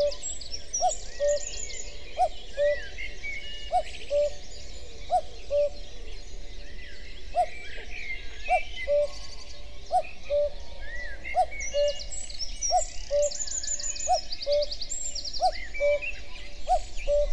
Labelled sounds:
Common Cuckoo (Cuculus canorus)
- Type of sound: song